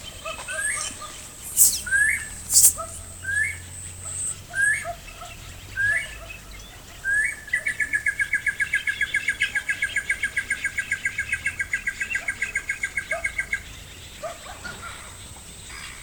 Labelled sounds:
Levaillant's Cuckoo (Clamator levaillantii)
- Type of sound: call, song
- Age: adult
- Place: University Campus, Maiduguri, Borno, Nigeria
- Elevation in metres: 340
- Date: 2021-07-03 08:00